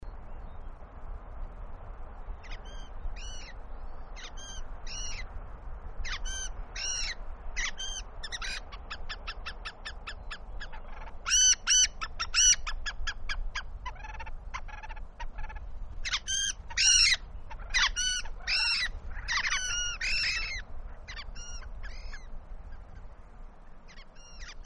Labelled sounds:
White-tailed Ptarmigan (Lagopus leucura)
- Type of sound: call
- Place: Fourth-of-July Creek, Denali National Preserve, Alaska, United States
- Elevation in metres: 637
- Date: 2012-05-21